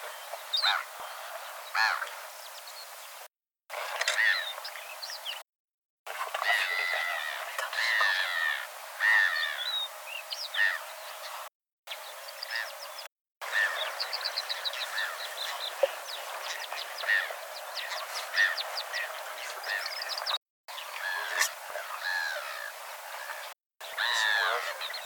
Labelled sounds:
Grey-headed Gull (Chroicocephalus cirrocephalus)
- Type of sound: call, flight call
- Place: Ngorongoro, Arusha Region, Tanzania
- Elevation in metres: 1700
- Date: 2018-06-10 11:30